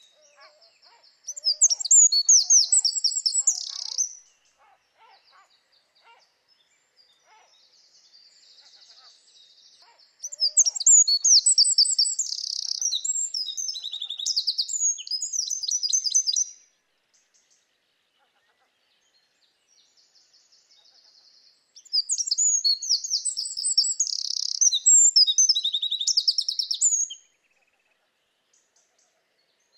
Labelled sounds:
Eurasian Wren (Troglodytes troglodytes)
- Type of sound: song